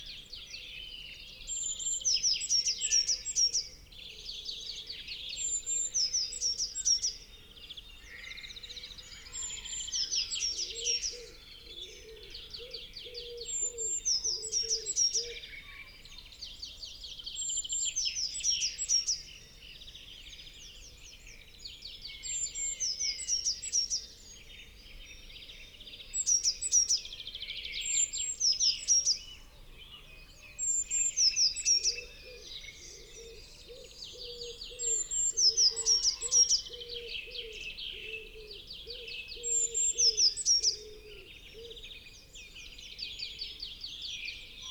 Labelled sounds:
Eurasian Blue Tit (Cyanistes caeruleus)
- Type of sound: call
- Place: Ryedale District (near Helperthorpe), North Yorkshire, England, United Kingdom
- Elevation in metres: 80
- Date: 2014-04-12 05:30